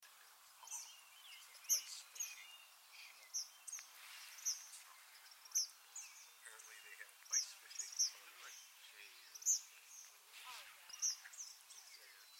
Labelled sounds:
Eastern Kingbird (Tyrannus tyrannus)
- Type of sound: call, song
- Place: Ten Mile River Scout Reservation, Narrowsburg, Tusten, New York, United States
- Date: 2013-05-18 7:30